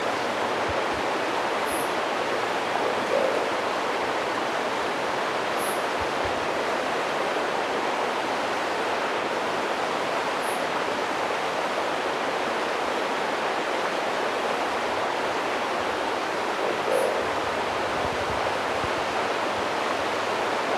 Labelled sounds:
Rusty-barred Owl (Strix hylophila)
- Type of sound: song
- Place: Algulhas Negras road, Rio de Janeiro, Brazil
- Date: 2004-07-30 18:30
- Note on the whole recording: ID certainty 100%. (Archiv. tape 328 side A track 43 seq. B)